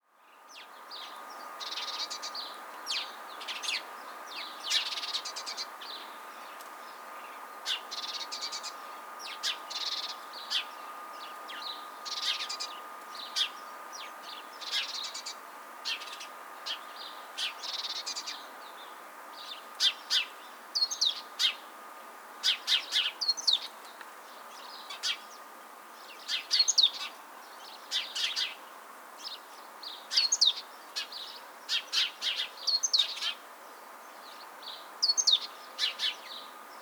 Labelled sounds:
Great Tit (Parus major)
- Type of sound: call, mimicry/imitation
- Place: Ardetzenberg, Feldkirch, Vorarlberg, Austria
- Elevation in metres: 550
- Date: 2022-01-23 12:15
- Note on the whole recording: in a hedge